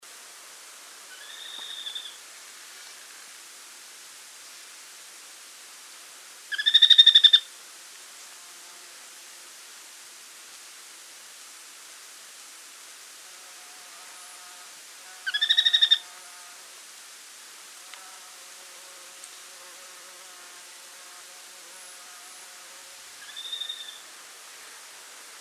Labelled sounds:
Trilling Tapaculo (Scytalopus parvirostris)
- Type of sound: call
- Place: Corani, Chapare, Cochabamba, Bolivia
- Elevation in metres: 3300
- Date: 2021-02-25 17:02